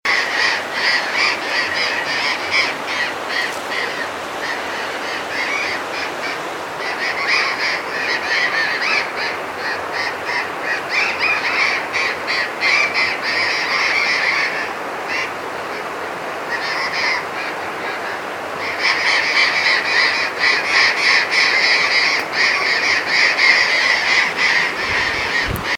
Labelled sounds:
Burrowing Parrot (Cyanoliseus patagonus)
- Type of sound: song
- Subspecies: conlara
- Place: Refugio de Vida Silvestre Los Barrancos, Luyaba, Córdoba, Argentina
- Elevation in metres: 700
- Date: 2016-10-08 08:30